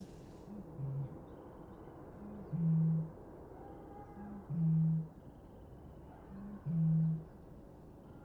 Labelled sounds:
Eurasian Bittern (Botaurus stellaris)
- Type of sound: song
- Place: Observatoire de la Réserve Naturelle de l'Estuaire de la Seine (near Gonfreville-l'Orcher), Seine-Maritime, Normandie, France
- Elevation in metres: 10
- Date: 2022-04-25 21:55